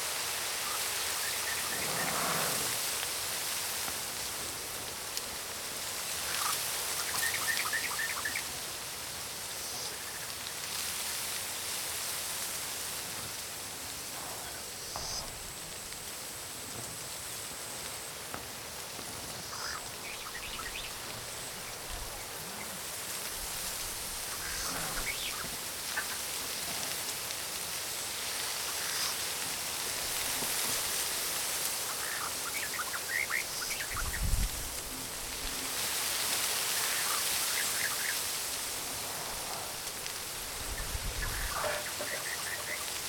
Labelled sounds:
Greater Swamp Warbler (Acrocephalus rufescens)
- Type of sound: song
- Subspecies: rufescens
- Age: adult
- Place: Sakumono, Tema Metropolitan, Greater Accra Region, Ghana
- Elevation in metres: 0
- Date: 2001-01-31 12:00
- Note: Filtered to reduce wind noise. Sakumo Ramsar site, but no exact location recorded. Same specimen as on XC857323